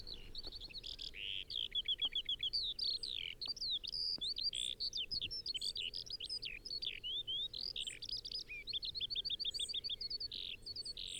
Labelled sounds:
Eurasian Skylark (Alauda arvensis)
- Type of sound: song
- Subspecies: arvensis
- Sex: male
- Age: adult
- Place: Ryedale District, (near West Lutton), North Yorkshire, England, United Kingdom
- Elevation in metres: 90
- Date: 2019-06-07 05:01